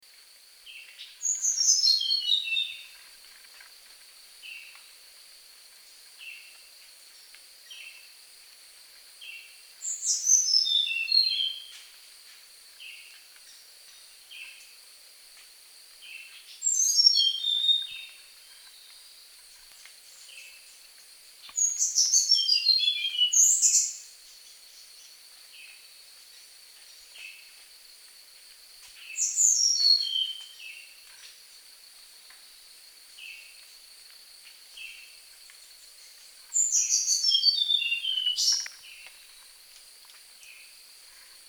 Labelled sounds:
Fulvous-chested Jungle Flycatcher (Cyornis olivaceus)
- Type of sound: song
- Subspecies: olivaceus
- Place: Tapan Road, West Sumatra, Sumatra, Indonesia
- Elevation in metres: 1200
- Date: 2016-07-09 07:24